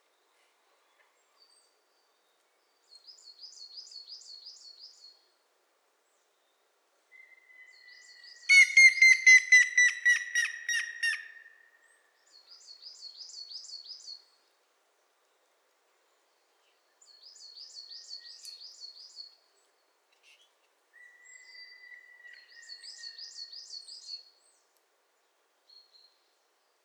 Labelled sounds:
Grey-headed Woodpecker (Picus canus)
- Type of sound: song